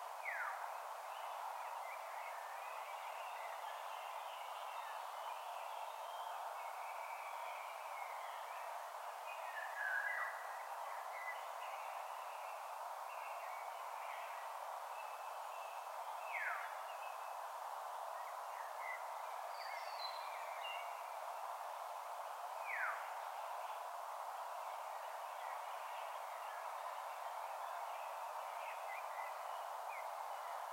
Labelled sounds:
Eurasian Golden Oriole (Oriolus oriolus)
- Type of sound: song